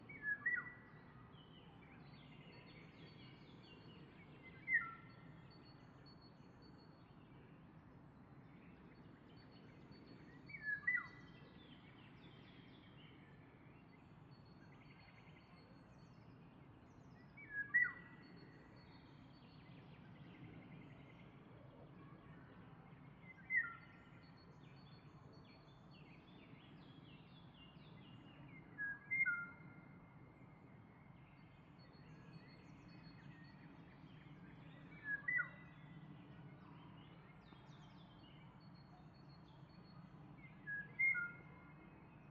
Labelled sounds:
Eurasian Golden Oriole (Oriolus oriolus)
- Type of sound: song
- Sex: male
- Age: adult
- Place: Arrondissement de Grenoble (near Crolles), Isere, Auvergne-Rhône-Alpes, France
- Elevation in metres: 240
- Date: 2022-05-03 09:30